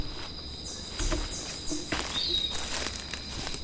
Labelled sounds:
Piratic Flycatcher (Legatus leucophaius)
- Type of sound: song
- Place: Guaduas, Cundinamarca, Colombia
- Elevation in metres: 1400
- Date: 2017-02-13 07:00
- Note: One invididual heard on forest interior of premontane forest probably from understory in a zone with a relatively extensive native vegetation cover within a highly deforested region. Recording distance was probably 10 meters